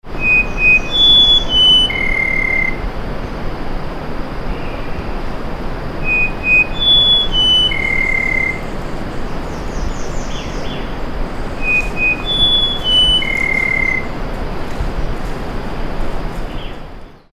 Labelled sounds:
Chestnut-breasted Wren (Cyphorhinus thoracicus)
- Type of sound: song
- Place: Peru San Pedro, Manu Road, Cusco, Peru
- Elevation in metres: 1400
- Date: 2008-04-19